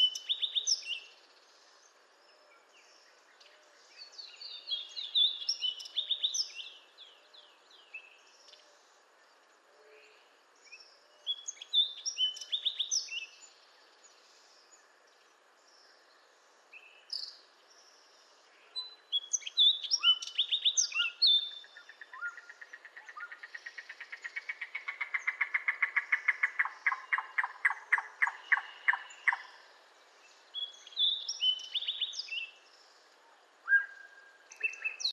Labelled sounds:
Orchard Oriole (Icterus spurius)
- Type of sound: song